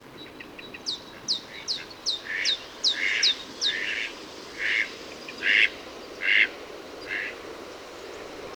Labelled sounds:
Mallard (Anas platyrhynchos)
- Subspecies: platyrhynchos